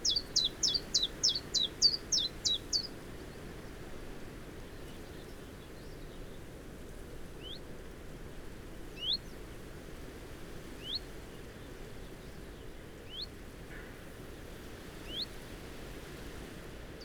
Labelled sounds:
Willow Warbler (Phylloscopus trochilus)